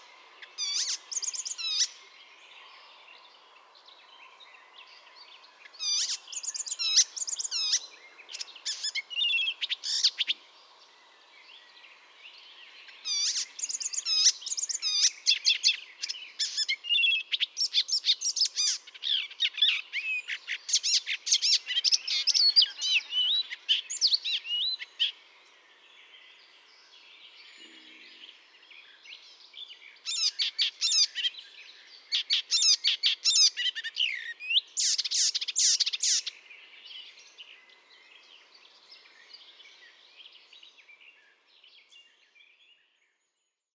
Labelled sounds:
Icterine Warbler (Hippolais icterina)